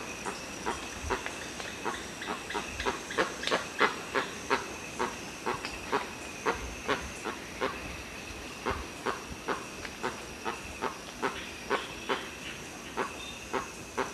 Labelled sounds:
Rusty-margined Guan (Penelope superciliaris)